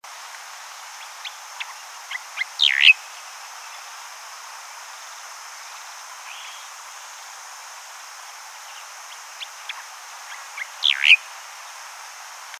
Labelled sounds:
Striated Grassbird (Megalurus palustris)
- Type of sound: song
- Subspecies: palustris
- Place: Gunung Halimun National Park, Java, Indonesia
- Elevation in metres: 1000
- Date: 2009-06-05
- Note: Calling from the top of a small tree in a tea plantation